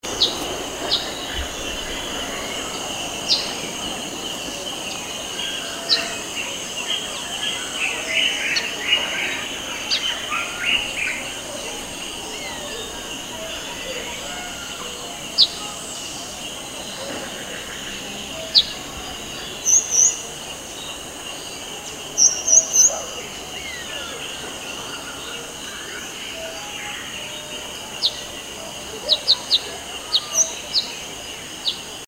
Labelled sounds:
Copper Sunbird (Cinnyris cupreus)
- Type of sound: call
- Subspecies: cupreus
- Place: Hotel Mondial, Bamenda, Cameroon
- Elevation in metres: 1300
- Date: 2012-04-04
- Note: calling from a flowering tree in the grounds below our veranda